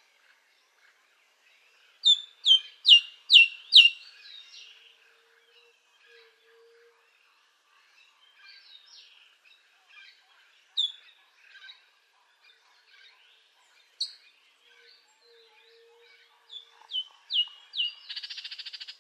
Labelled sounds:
Streak-backed Oriole (Icterus pustulatus)